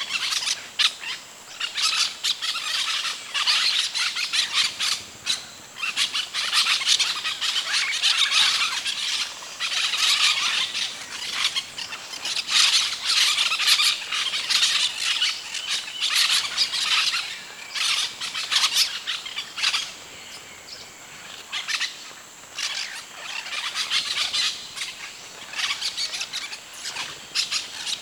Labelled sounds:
Brown-throated Parakeet (Eupsittula pertinax)
- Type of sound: song